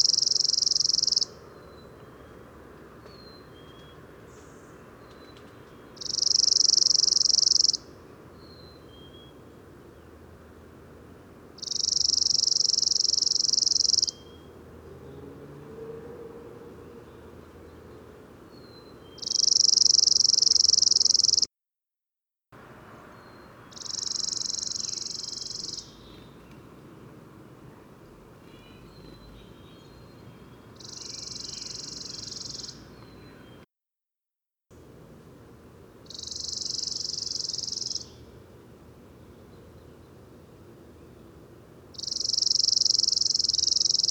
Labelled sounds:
Chipping Sparrow (Spizella passerina)
- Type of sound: song